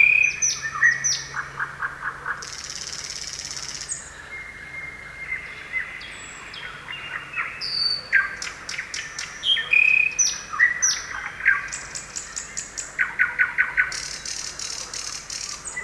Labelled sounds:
Thrush Nightingale (Luscinia luscinia)
- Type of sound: song